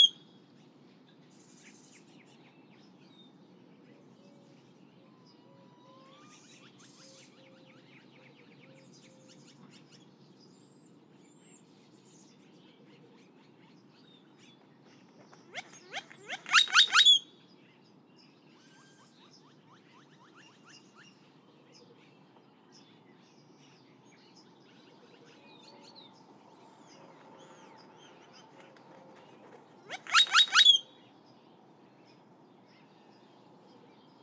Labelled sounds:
Great-tailed Grackle (Quiscalus mexicanus)
- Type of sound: song